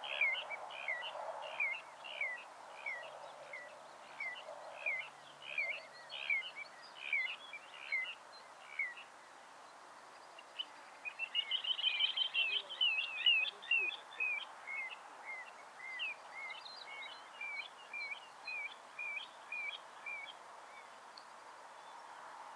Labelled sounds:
Little Ringed Plover (Charadrius dubius)